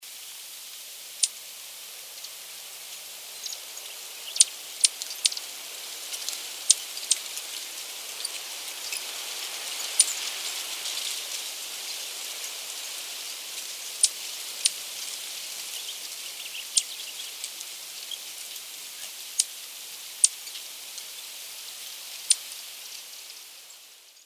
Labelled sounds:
Horned Sungem (Heliactin bilophus)
- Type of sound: call
- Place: Guiné, Bahia, Brazil
- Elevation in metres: 1000
- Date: 2002-07-20 07:38
- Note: Grassland with scattered bushes. Female, foraging in flowers. Strong wind blowing